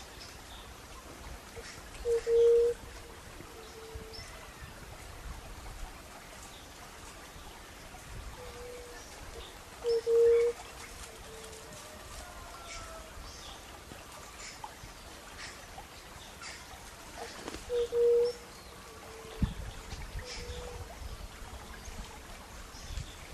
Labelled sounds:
White-tipped Dove (Leptotila verreauxi)
- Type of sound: song